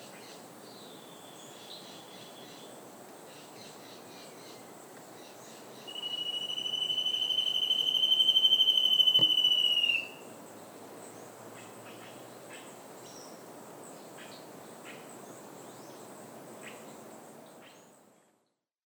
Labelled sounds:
Spot-backed Antshrike (Hypoedaleus guttatus)
- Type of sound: song